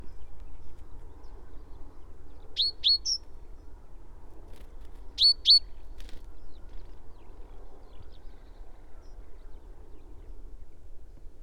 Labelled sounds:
Great Tit (Parus major)
- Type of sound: call
- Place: Ryedale District (near West Lutton), North Yorkshire, England, United Kingdom
- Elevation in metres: 90
- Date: 2016-10-22 08:47